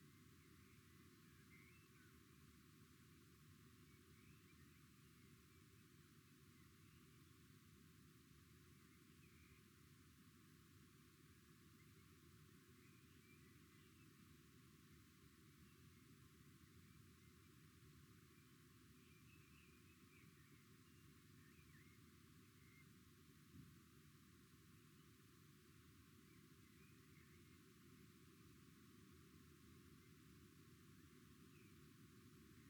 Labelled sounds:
Common Blackbird (Turdus merula)
- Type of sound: dawn song